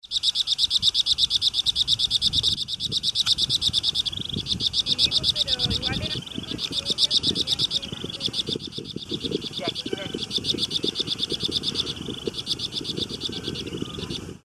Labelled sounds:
Rufous-banded Miner (Geositta rufipennis)
- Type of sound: call, song
- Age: adult
- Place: Lagunillas, Chile
- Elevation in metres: 2700
- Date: 2019-10-26 11:00